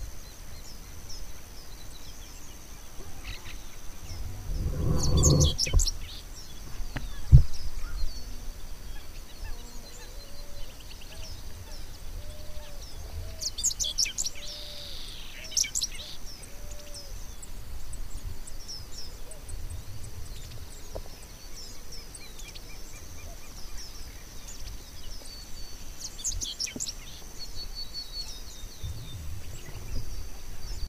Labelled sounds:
Correndera Pipit (Anthus correndera)